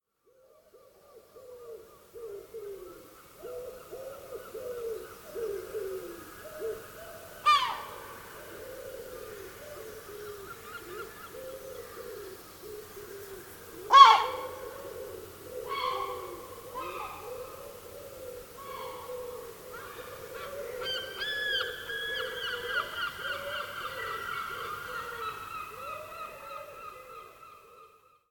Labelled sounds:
European Herring Gull (Larus argentatus)
- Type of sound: call, flight call
- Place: Isle of Wight (near Ventnor), Isle of Wight, England, United Kingdom
- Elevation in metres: 90
- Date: 2020-07-15 05:09
- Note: 00:13